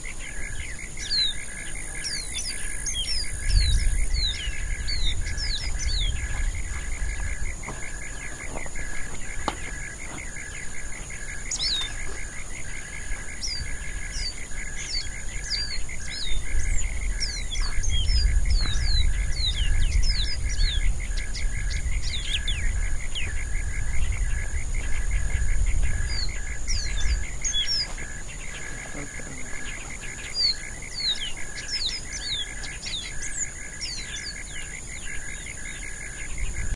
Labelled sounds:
Pearly-bellied Seedeater (Sporophila pileata)
- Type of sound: song